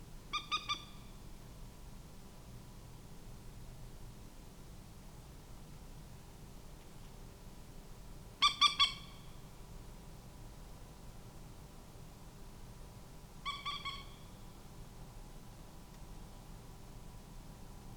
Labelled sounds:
Tawny Owl (Strix aluco)